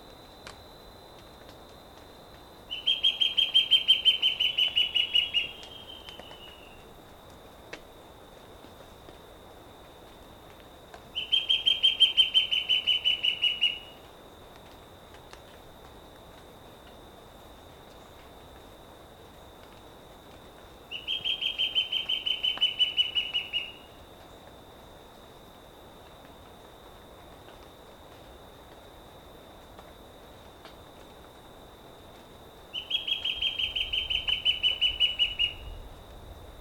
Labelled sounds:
Western Fire-eye (Pyriglena maura)